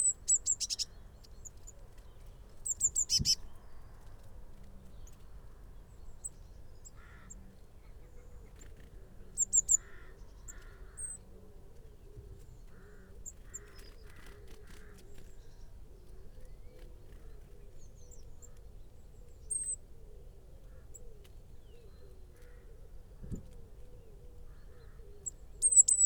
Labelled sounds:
Eurasian Blue Tit (Cyanistes caeruleus)